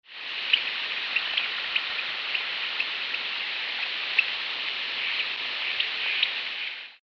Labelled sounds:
White-throated Tyrannulet (Mecocerculus leucophrys)
- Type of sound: call
- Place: Acambuco, Tartagal, Salta, Argentina
- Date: 2005-05-10